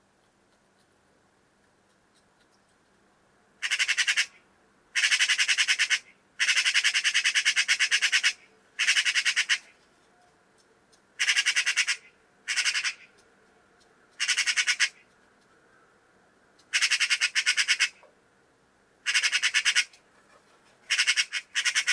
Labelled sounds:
Hooded Crow (Corvus cornix)
- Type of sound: call